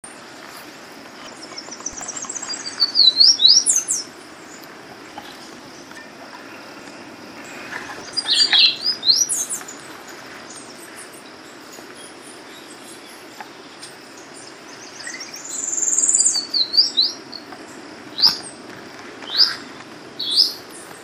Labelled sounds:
Golden-crowned Warbler (Basileuterus culicivorus)
- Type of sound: song
- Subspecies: azarae
- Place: Florianópolis, Pousada sitio dos tucanos, Santa Catarina, Brazil
- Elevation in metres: 20
- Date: 2018-04-15 9:07